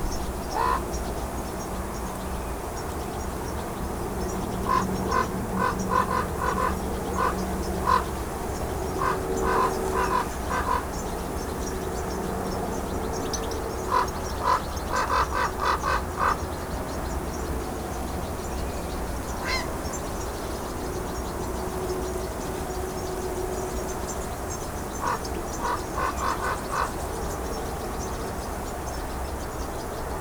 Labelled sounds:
Northern Raven (Corvus corax)
- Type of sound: flight call